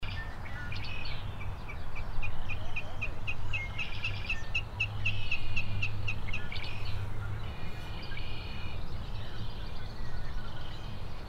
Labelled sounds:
Wilson's Snipe (Gallinago delicata)
- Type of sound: song
- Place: Teller Farms, Boulder County, Colorado, United States
- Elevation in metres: 1600
- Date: 2015-05-31 08:39
- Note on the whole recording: Natural song from bird singing in tallgrass adjacent to small grove of russian olives in field near main trail. Bird about 25m from microphone, facing away